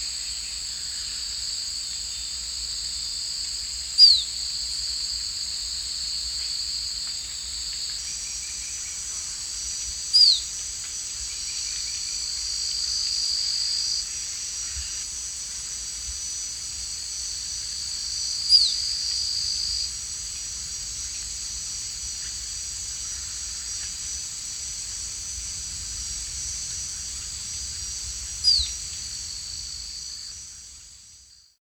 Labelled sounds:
Ruddy-tailed Flycatcher (Terenotriccus erythrurus)
- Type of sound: song